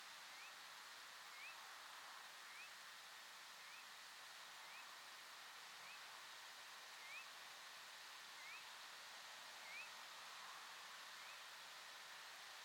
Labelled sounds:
Red Knot (Calidris canutus)
- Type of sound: nocturnal flight call
- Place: Saint-Pavace, Sarthe, Pays de la Loire, France
- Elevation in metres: 50
- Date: 2023-05-11 00:30